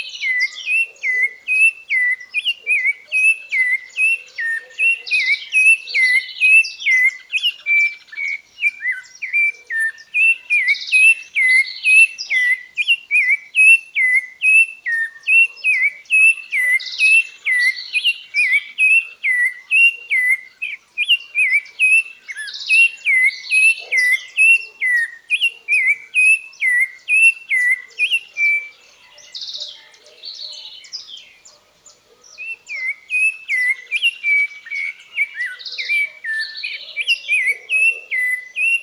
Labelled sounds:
Rufous-bellied Thrush (Turdus rufiventris)
- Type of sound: song